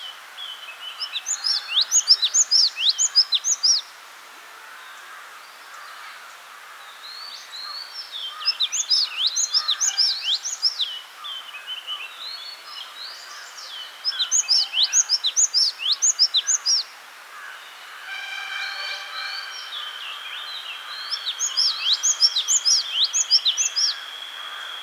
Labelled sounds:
Cinereous Tit (Parus cinereus)
- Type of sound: song
- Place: Victoria Park, Sri Lanka
- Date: 2022-03-07 09:21